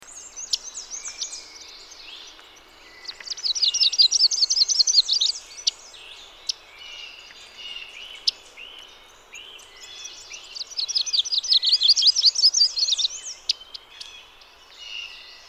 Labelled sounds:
Myrtle Warbler (Setophaga coronata)
- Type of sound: call, flight call, song
- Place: Elsen's Hill, DuPage County, Illinois, United States
- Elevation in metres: 240
- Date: 2020-05-12 06:28